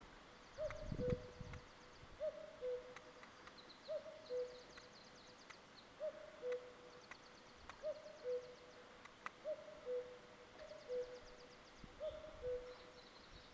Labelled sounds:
Marsh Tit (Poecile palustris)
- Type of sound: song
- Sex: male
- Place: Bolshoy Kundysh, Russian Federation
- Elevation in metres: 70
- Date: 2013-05-19 15:00